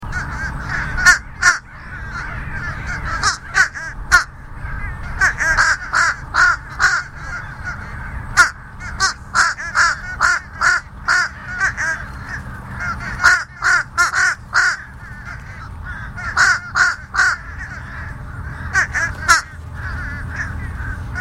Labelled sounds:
Fish Crow (Corvus ossifragus)
- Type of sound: call
- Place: Salem, NJ, United States
- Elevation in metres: 5
- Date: 2009-11-09